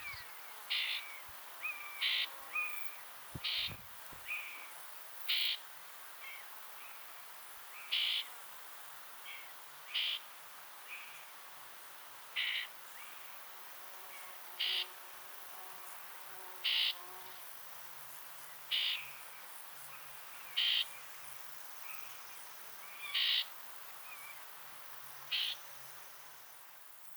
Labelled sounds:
Common Whitethroat (Curruca communis)
- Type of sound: call